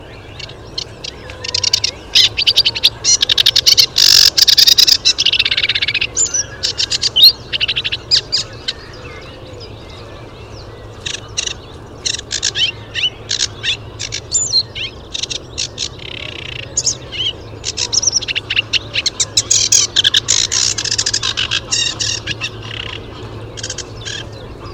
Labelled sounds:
Sedge Warbler (Acrocephalus schoenobaenus)
- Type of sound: song
- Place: Lexmond, Vijfheerenlanden, Utrecht, Netherlands
- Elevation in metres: 0
- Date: 2021-04-03 07:00